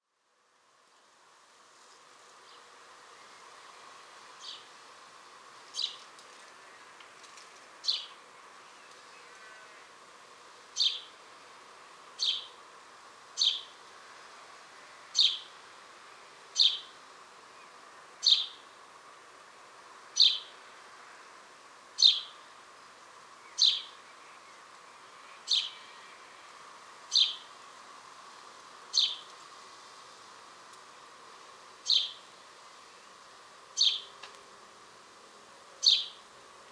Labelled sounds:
House Sparrow (Passer domesticus)
- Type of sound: call
- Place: Bodegraven, Bodegraven-Reeuwijk, Zuid-Holland, Netherlands
- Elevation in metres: 0
- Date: 2023-05-03 21:13